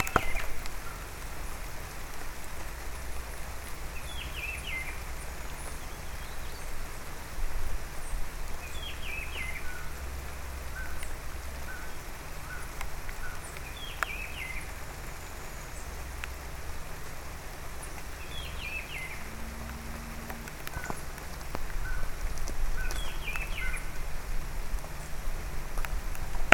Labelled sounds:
Rufous-browed Peppershrike (Cyclarhis gujanensis)
- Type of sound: song
- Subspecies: contrerasi
- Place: Sector La Zarza, Cordillera del Cóndor (Zamora Chinchipe), Ecuador
- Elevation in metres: 1600
- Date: 2016-04-11 11:00